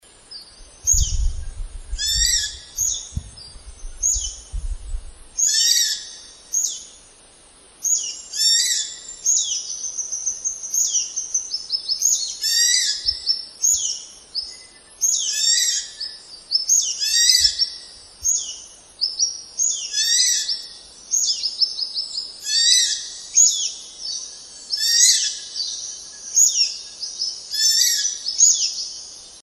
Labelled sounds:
Camiguin Bulbul (Hypsipetes catarmanensis)
- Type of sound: call
- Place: Camiguin Sur, Philippines
- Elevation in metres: 500
- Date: 2010-04-23 10:40
- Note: Suggested by some as a potentail future split due to different vocolization